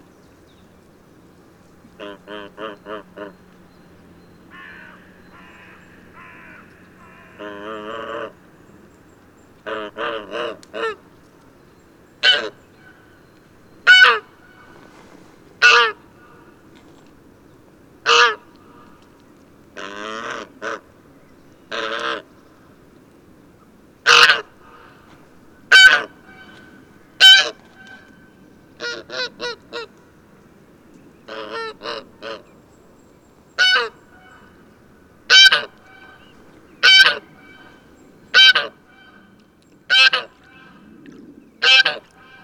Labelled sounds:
Greylag Goose (Anser anser)
- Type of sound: call